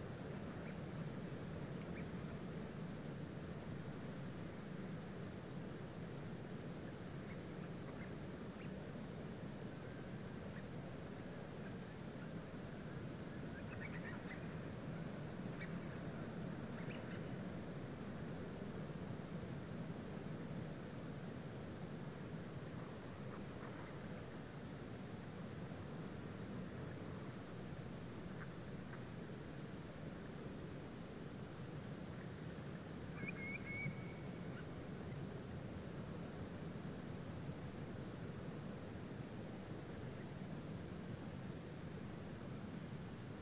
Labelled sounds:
Redwing (Turdus iliacus)
- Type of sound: nocturnal flight call